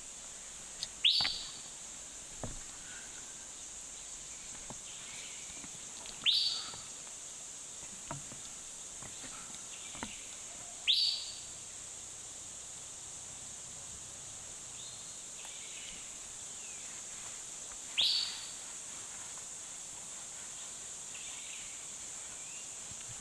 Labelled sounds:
Sombre Greenbul (Andropadus importunus)
- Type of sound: call